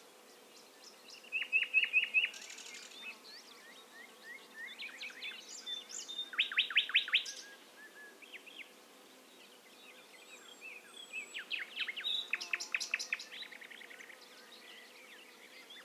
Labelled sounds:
Common Nightingale (Luscinia megarhynchos)
- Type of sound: song